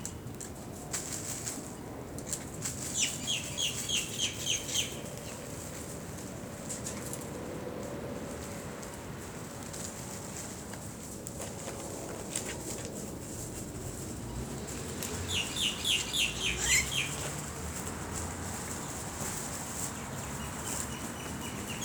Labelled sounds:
Australian White Ibis (Threskiornis molucca)
- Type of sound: call